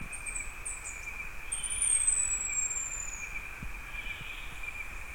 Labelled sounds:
Green-and-black Fruiteater (Pipreola riefferii)
- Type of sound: song
- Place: Pico Humboldt trail, Merida, Venezuela
- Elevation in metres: 2000
- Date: 1997-04-19 07:30
- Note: ID certainty 100%. (Archiv. tape 59 side A track 18 seq. C)